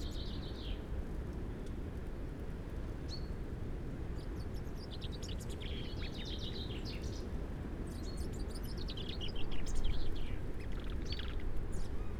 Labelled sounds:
Common Chaffinch (Fringilla coelebs)